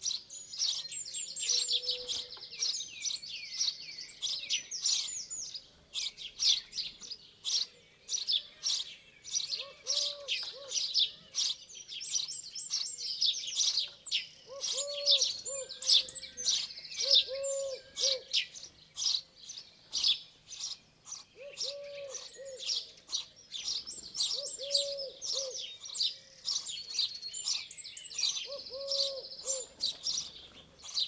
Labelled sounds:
Eurasian Tree Sparrow (Passer montanus)